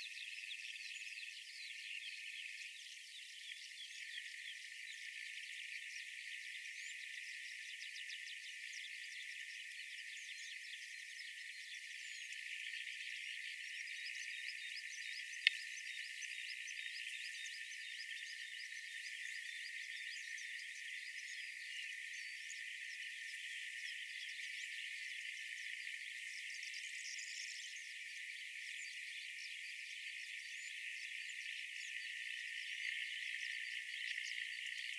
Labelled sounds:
Oriental Skylark (Alauda gulgula)
- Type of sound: song